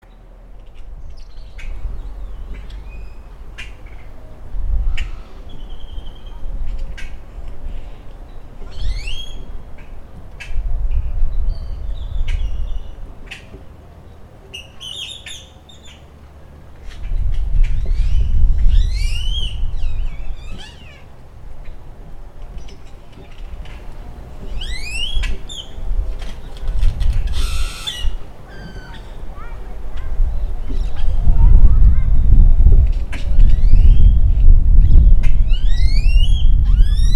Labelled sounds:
Great-tailed Grackle (Quiscalus mexicanus)
- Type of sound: call, song
- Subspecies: peruvianus
- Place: Sámara, Provincia de Guanacaste, Costa Rica
- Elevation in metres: 10
- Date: 2017-01-18 06:00